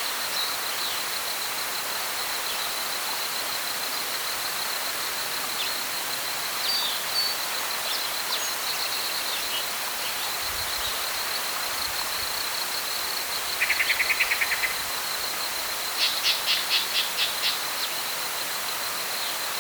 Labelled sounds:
Yellow-breasted Chat (Icteria virens)
- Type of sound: song